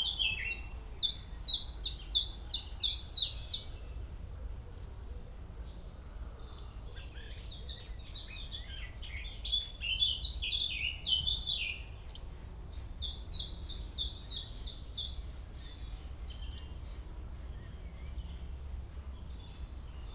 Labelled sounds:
Common Chiffchaff (Phylloscopus collybita)
- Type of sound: song